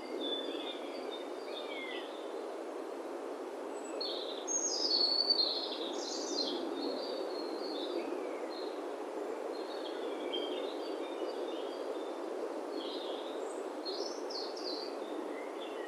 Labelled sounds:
European Robin (Erithacus rubecula)
- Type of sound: song